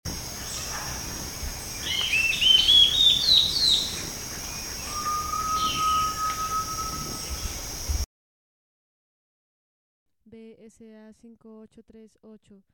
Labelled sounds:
Olivaceous Woodcreeper (Sittasomus griseicapillus)
- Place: PNN Chiribiquete, cunaré- Amú, Colombia
- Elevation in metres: 350
- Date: 2001-01-02